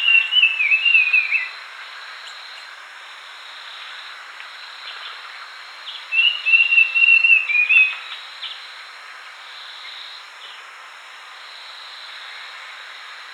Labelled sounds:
Pale Blue Flycatcher (Cyornis unicolor)
- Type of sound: song